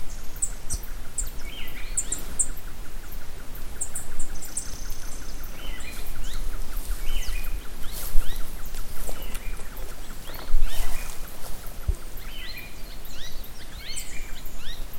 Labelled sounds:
Blackish Tapaculo (Scytalopus latrans)
- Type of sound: song
- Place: San Andrés de Cuerquía, Antioquia, Colombia
- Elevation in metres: 2600
- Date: 2016-04-19 16:30
- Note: One male heard on forest interior of andean montane forest probably from undergrown. Recording distance was 10 meters. The cut was amplified (6 db)